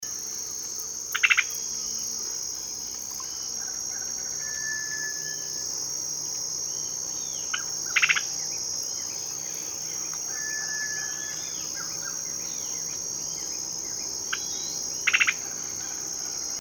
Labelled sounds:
Rusty-fronted Tody-Flycatcher (Poecilotriccus latirostris)
- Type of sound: song
- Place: Caseara, TO, Brazil
- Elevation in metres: 180
- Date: 2002-01-26 07:08
- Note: flooded forest and wetland beside road to ferry